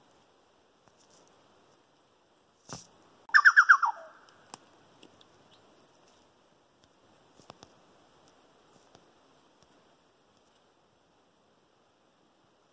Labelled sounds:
Chucao Tapaculo (Scelorchilus rubecula)